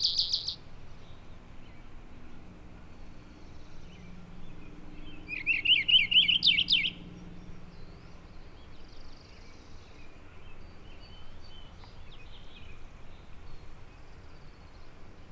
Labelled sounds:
Spotted Towhee (Pipilo maculatus)
- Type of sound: song